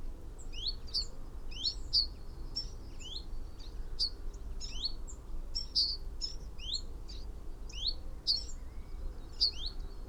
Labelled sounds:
Common Chiffchaff (Phylloscopus collybita)